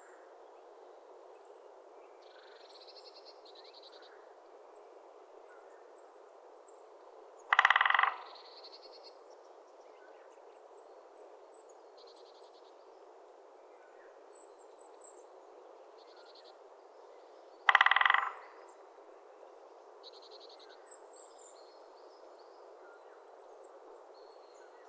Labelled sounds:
Great Spotted Woodpecker (Dendrocopos major)
- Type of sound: drumming